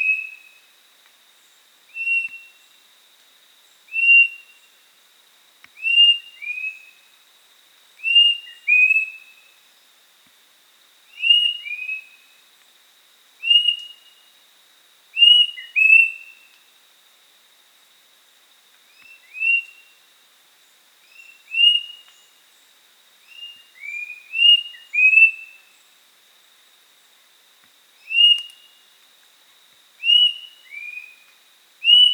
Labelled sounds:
Rusty-breasted Cuckoo (Cacomantis sepulcralis)
- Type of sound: song